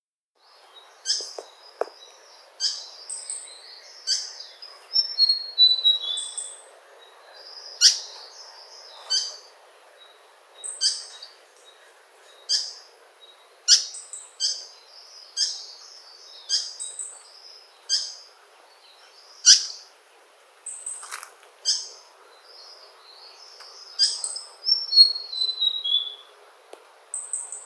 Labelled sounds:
White-throated Fantail (Rhipidura albicollis)
- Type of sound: call, song
- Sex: female, male
- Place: Mempening Trail, Mount Kinabalu, Sabah, Borneo, Malaysia
- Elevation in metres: 1700
- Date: 2020-03-01 08:10